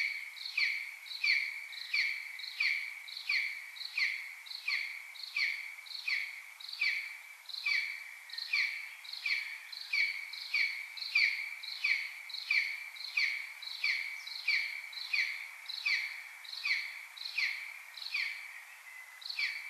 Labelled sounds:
Lesser Spotted Eagle (Clanga pomarina)
- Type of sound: call